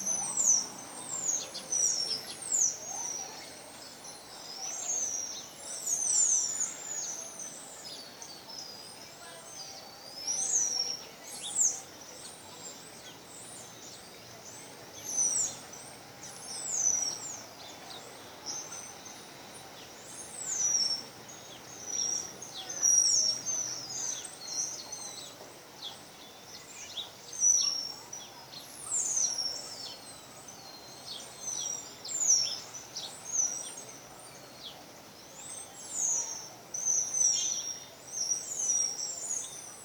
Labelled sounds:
Bronzed Cowbird (Molothrus aeneus)
- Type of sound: call